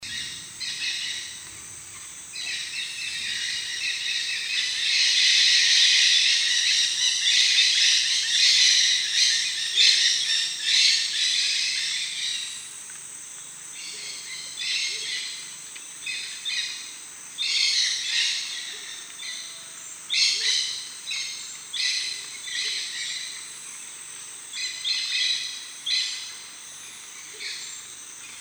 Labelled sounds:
Dusky-headed Parakeet (Aratinga weddellii)
- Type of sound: call
- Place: Reserva Extrativista Alto Juruá. Foz do Tejo, Brazil
- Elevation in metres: 220
- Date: 1999-09-27 13:00